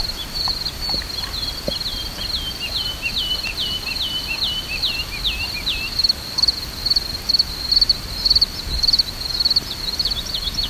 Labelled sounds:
Woodlark (Lullula arborea)
- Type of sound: song